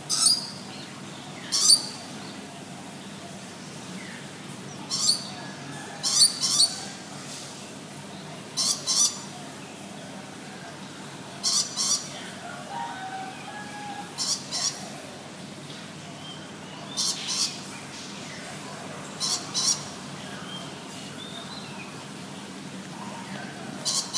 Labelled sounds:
Sunset Lorikeet (Trichoglossus forsteni)
- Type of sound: call